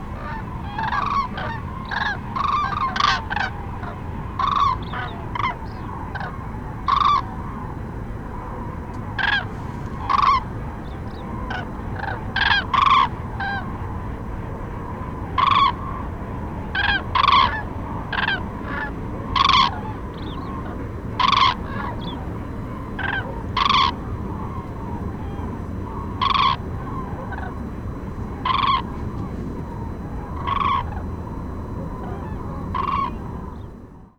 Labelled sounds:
Common Crane (Grus grus)
- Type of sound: flight call